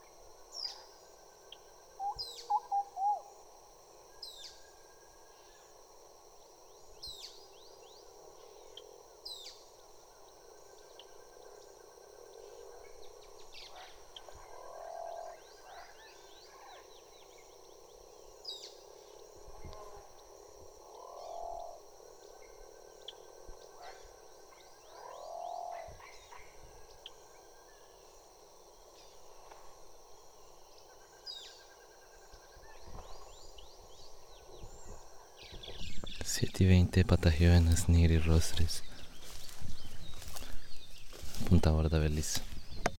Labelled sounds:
Short-billed Pigeon (Patagioenas nigrirostris)